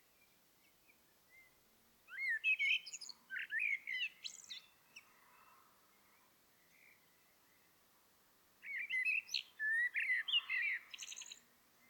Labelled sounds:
Common Blackbird (Turdus merula)
- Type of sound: song